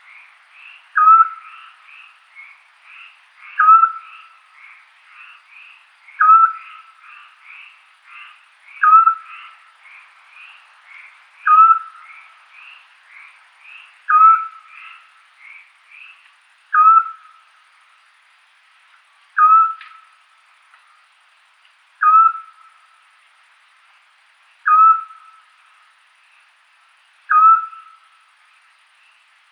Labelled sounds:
Eurasian Scops Owl (Otus scops)
- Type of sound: song